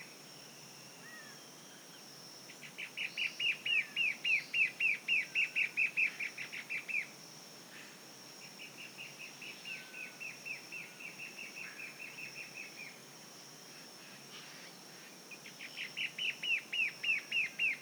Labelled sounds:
Silvery-flanked Antwren (Myrmotherula luctuosa)